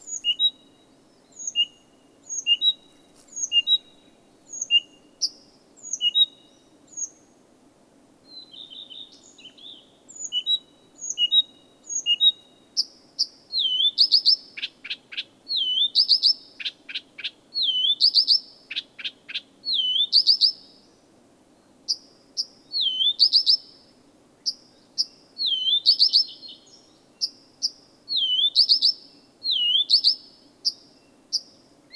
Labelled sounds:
Blyth's Reed Warbler (Acrocephalus dumetorum)